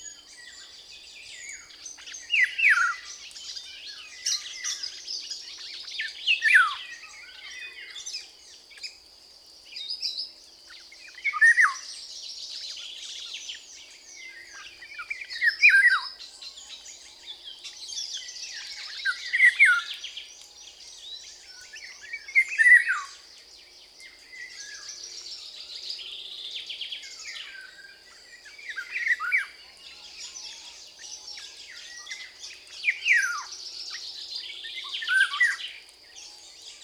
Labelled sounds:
Eurasian Golden Oriole (Oriolus oriolus)